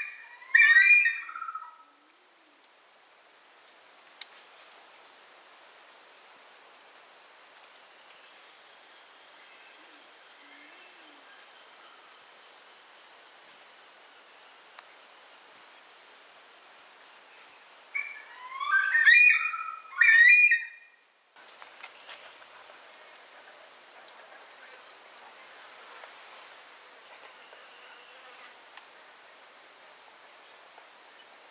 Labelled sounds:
Dusky Megapode (Megapodius freycinet)
- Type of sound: call